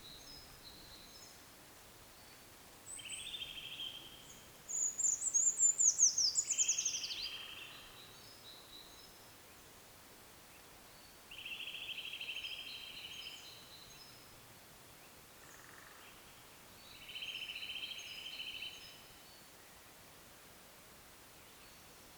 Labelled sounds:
Eurasian Treecreeper (Certhia familiaris)